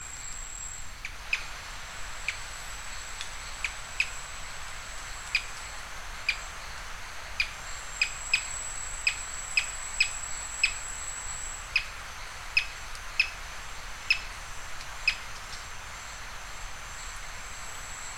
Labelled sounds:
Blue-necked Jacamar (Galbula cyanicollis)
- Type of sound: call
- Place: Carajás, Salobo area, Pará, Brazil
- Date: 2005-01-19 14:00
- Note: ID certainty 100%. (Archiv. tape 356 side A track 27 seq. A)